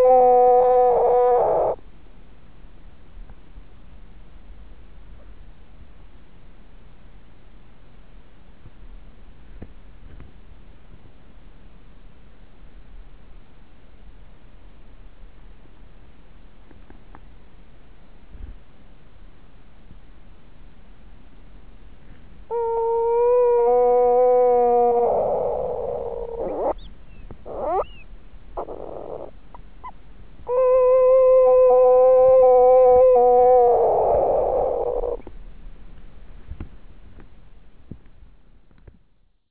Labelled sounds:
Magenta Petrel (Pterodroma magentae)
- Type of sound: call